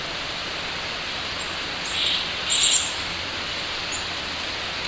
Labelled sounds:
Corsican Nuthatch (Sitta whiteheadi)
- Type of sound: alarm call
- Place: Foret d'Aitone, Sentier de la Sittelle, France
- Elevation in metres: 1200
- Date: 2016-07-29 12:00
- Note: Corsican nuthatch clearly seen at a short distance, but if that was the bird making the sound I cannot tell